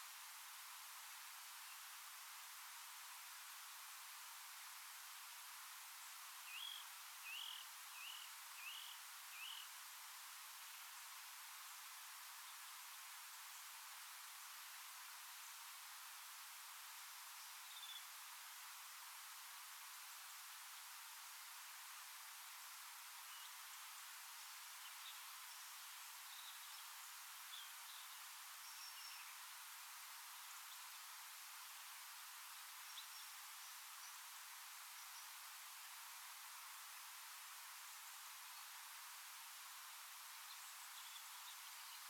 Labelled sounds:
Common Blackbird (Turdus merula)